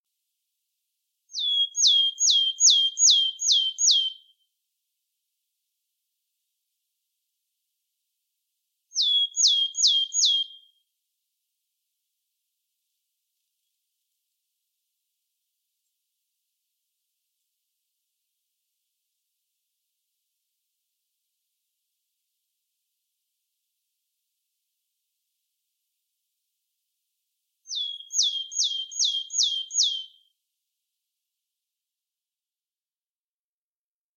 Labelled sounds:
Willow Tit (Poecile montanus)
- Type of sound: song
- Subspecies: rhenanus
- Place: Grünenbergpass, Bern, Switzerland
- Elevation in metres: 1600
- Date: 2017-04-24 11:00
- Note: This is one of currently only three known contact zones between "rhenanus"- Willow Tit and "montanus"- Willow Tit in Switzerland. Normally, "rhenanus" and "montanus" are quite clearly segregated by habitat and elevation. At this location however, "rhenanus" seems to be the dominant species in the habitat of "montanus"